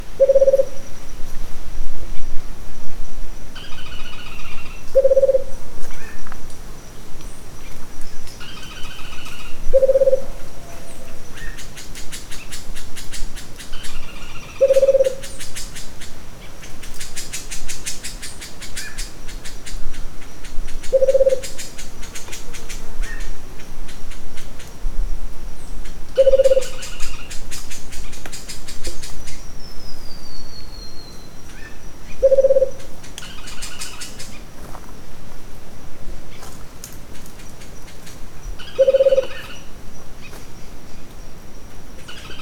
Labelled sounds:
Rufous-capped Motmot (Baryphthengus ruficapillus)
- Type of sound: song
- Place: San Ignacio, Argentina
- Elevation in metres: 100
- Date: 2015-05-01 10:00
- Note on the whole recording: El individuo posaba a baja altura en el sotobosque sombrío. Se presentaba pasivo, vocalizando sobre una barranca de un arroyo muy chico, donde se halló una oquedad que probablemente haya sido su nido o dormidero. Aproximadamente a 6 metros del sendero principal hacia la casa de Borman. Parque Provincial Teyú cuaré, sur de Misiones, Argentina